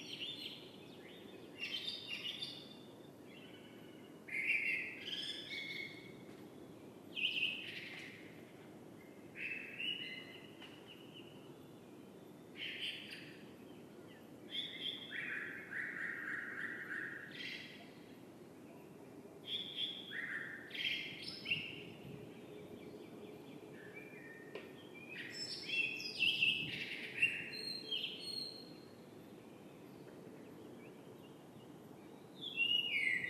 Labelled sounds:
Chinese Blackbird (Turdus mandarinus)